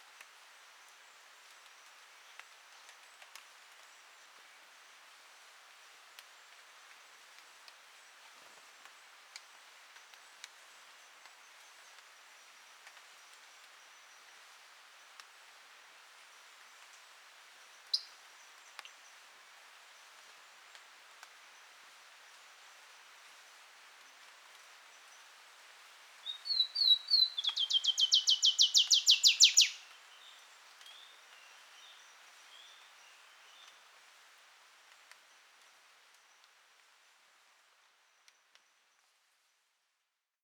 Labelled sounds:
Buff-rumped Warbler (Myiothlypis fulvicauda)
- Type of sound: song